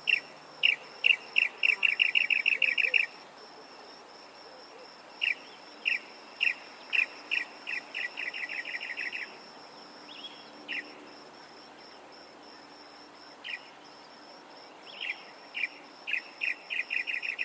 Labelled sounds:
Little Rush Warbler (Bradypterus baboecala)
- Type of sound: call